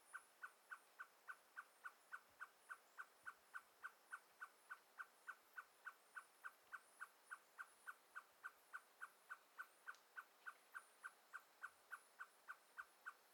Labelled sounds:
Blackish Tapaculo (Scytalopus latrans)
- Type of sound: song